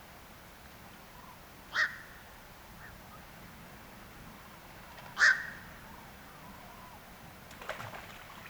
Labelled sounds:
Black-crowned Night Heron (Nycticorax nycticorax)
- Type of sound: flight call
- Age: adult
- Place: Vega de Toledo (near Polán), Toledo, Castilla-La Mancha, Spain
- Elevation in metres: 420
- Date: 2020-12-20 18:30
- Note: Bird in flight to roost